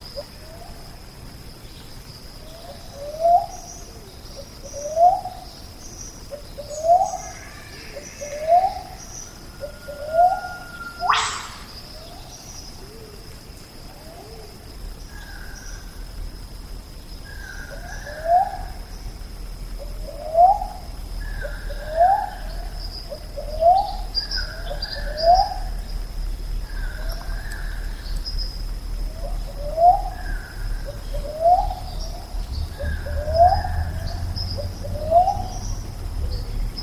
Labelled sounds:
Brown Cuckoo-Dove (Macropygia phasianella)
- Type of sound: call
- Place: Mt Glorious, Australia
- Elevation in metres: 200
- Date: 2010-01-01